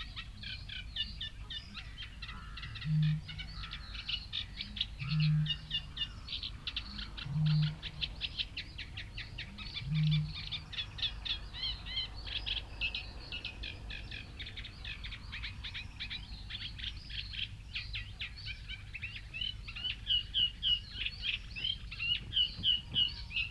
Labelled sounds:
Eurasian Bittern (Botaurus stellaris)
- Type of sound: song